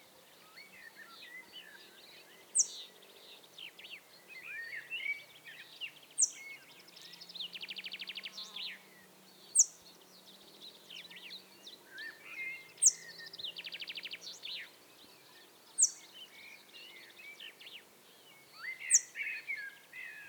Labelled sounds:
Rock Bunting (Emberiza cia)
- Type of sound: call